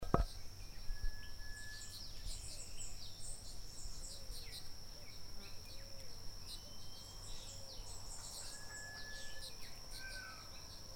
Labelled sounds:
Cinereous Tinamou (Crypturellus cinereus)
- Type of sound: song
- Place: La Candelaria, vereda El Guira (Tauramena, Casanare), Colombia
- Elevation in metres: 190
- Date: 2015-05-03 07:01